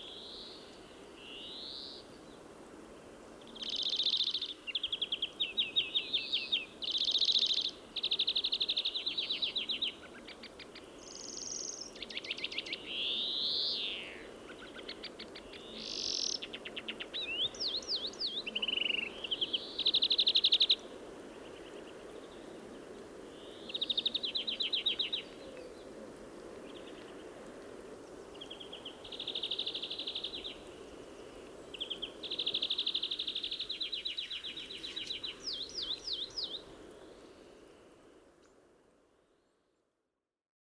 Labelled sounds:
European Greenfinch (Chloris chloris)
- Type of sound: song